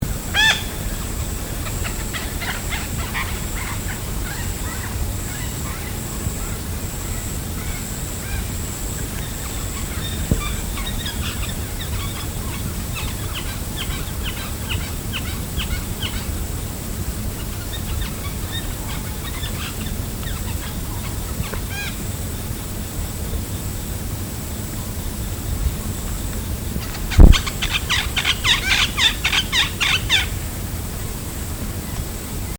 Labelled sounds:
Red-breasted Parakeet (Psittacula alexandri)
- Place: Mt Merapi, Java, Indonesia
- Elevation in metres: 1050
- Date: 1995-11-13 7:20